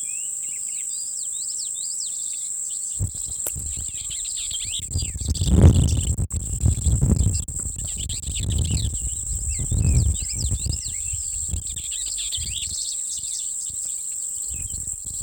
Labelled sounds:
Bell's Vireo (Vireo bellii)
- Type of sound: song